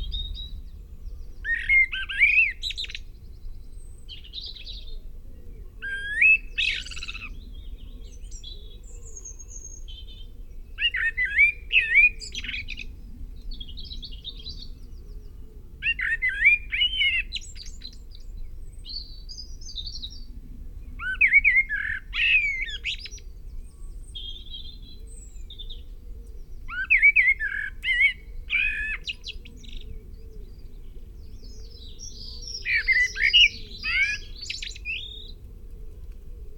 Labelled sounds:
Common Blackbird (Turdus merula)
- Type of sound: song